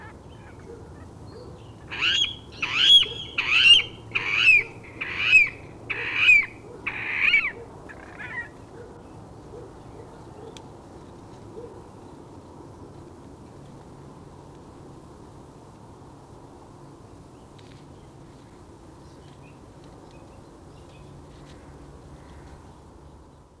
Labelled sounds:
Water Rail (Rallus aquaticus)
- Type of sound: call
- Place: Fairburn Ings, North Yorkshire, England, United Kingdom
- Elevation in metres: 10
- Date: 1995-12-26